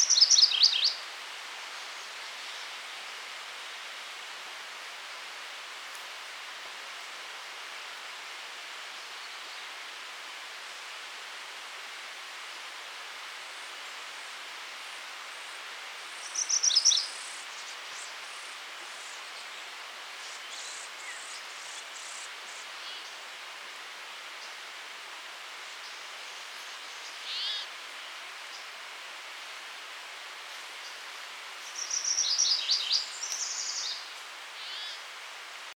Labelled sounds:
MacGillivray's Warbler (Geothlypis tolmiei)
- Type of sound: song